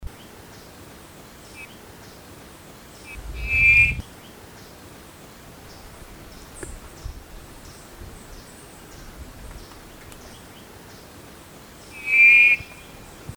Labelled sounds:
Rufous-throated Solitaire (Myadestes genibarbis)
- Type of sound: call
- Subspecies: solitarius
- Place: Woodside Track, Hardwar Gap, St. Andrew Parish, Jamaica
- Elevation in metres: 1200
- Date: 2018-02-19 10:30